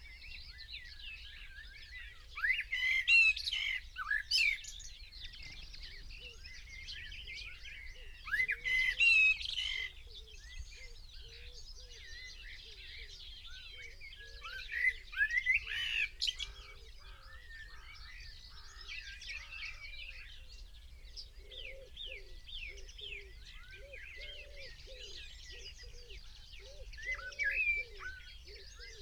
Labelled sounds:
European Goldfinch (Carduelis carduelis)
- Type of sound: song